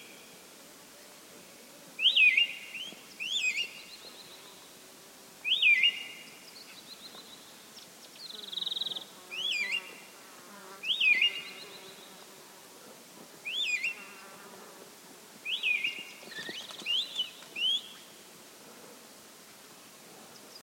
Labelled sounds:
Tristram's Starling (Onychognathus tristramii)
- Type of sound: call